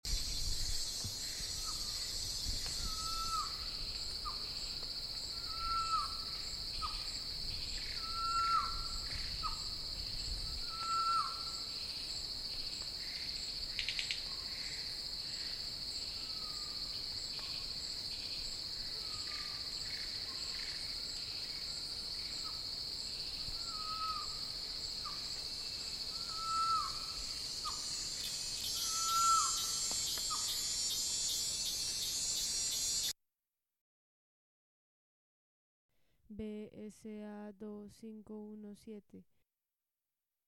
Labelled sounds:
Pavonine Quetzal (Pharomachrus pavoninus)
- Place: PNN Chiribiquete, sararamano, Colombia
- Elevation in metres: 350
- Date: 2000-01-04